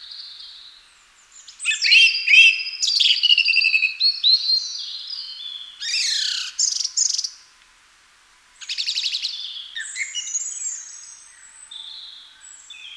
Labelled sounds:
Song Thrush (Turdus philomelos)
- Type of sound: song